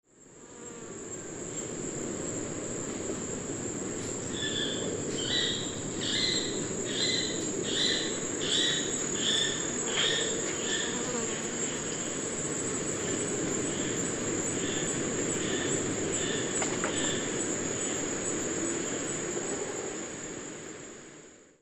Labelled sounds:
Chattering Kingfisher (Todiramphus tutus)
- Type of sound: call
- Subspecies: atiu
- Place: Coastal Rainforest, Lake Te Roto area, Atiu, Cook Islands, New Zealand
- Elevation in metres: 20
- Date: 2012-07-30 16:18
- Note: Bird perched in mid strata of a tree in forest. Second bird answering nearby. Recording equipment: Telinga Pro 7 Stereo Dat Mic, Sound devices 702